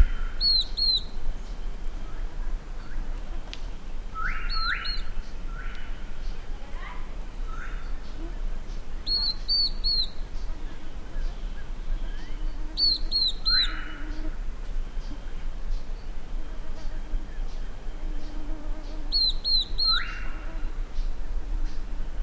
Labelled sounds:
Tumbes Pewee (Contopus punensis)